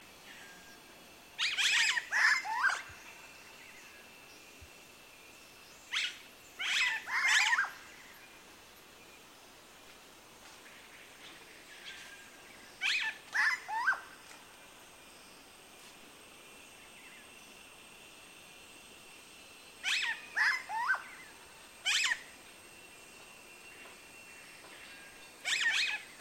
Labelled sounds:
Yellow-rumped Cacique (Cacicus cela)
- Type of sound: call, song
- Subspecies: cela
- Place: Angoulème, Mana, French Guiana
- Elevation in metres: 50
- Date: 2017-09-02 15:00